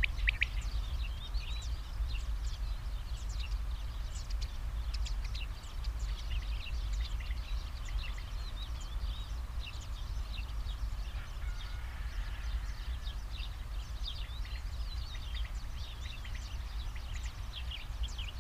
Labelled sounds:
Common Quail (Coturnix coturnix)
- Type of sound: song